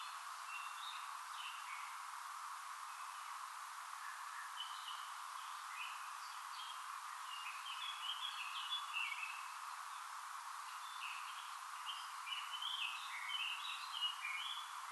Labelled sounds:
Eurasian Blackcap (Sylvia atricapilla)
- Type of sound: song